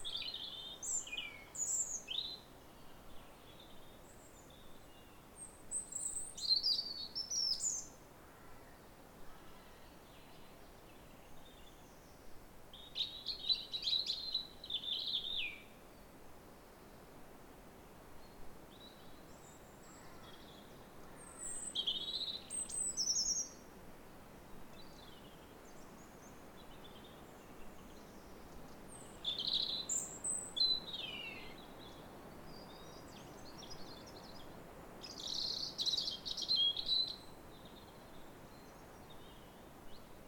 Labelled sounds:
European Robin (Erithacus rubecula)
- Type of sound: song